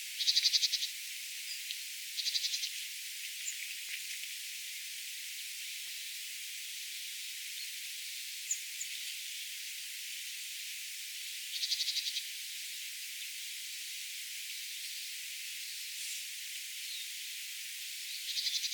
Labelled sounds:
Great Tit (Parus major)
- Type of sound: alarm call